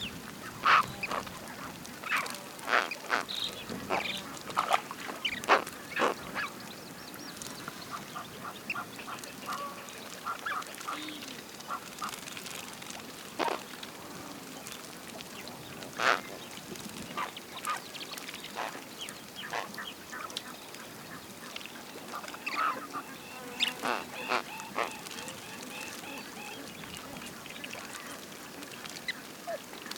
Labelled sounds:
Lesser Flamingo (Phoeniconaias minor)
- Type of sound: call